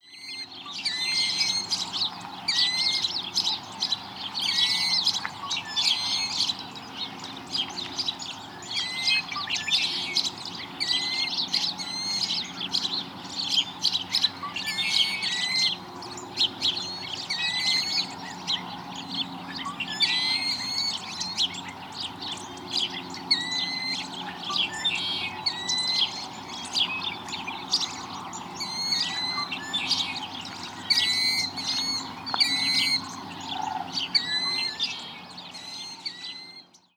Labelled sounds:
Killdeer (Charadrius vociferus)
- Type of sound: alarm call, flight call
- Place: Merced National Wildlife Refuge, Merced County, California, United States
- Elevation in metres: 30
- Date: 2017-02-13 9:26